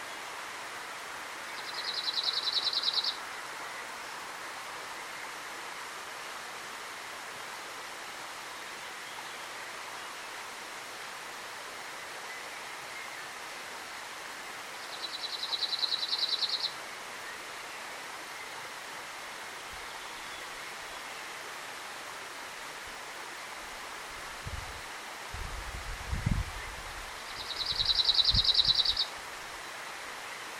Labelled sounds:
Cirl Bunting (Emberiza cirlus)
- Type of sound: song
- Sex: male
- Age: adult
- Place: Trgoviste (near Trgovište), Pčinja District, Vrazji kamen, Serbia
- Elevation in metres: 800
- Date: 2023-06-11 09:00
- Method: in the hand